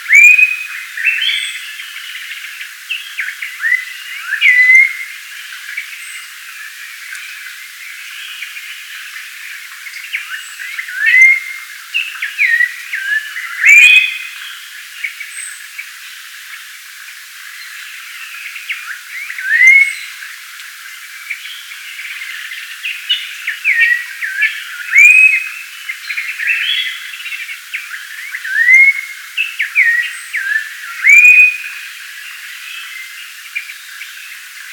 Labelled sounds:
Tanzanian Illadopsis (Illadopsis distans)
- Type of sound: song